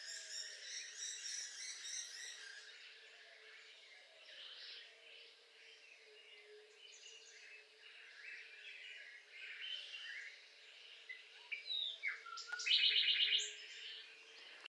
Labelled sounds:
Sinaloa Wren (Thryophilus sinaloa)
- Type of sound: song